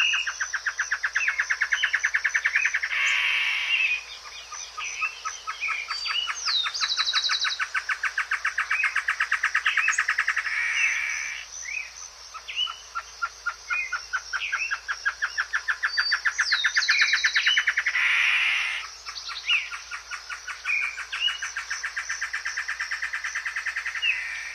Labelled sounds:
Great Antshrike (Taraba major)
- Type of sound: song